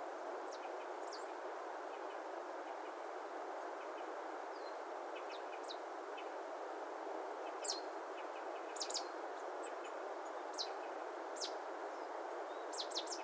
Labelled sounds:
Red Crossbill (Loxia curvirostra)
- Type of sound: call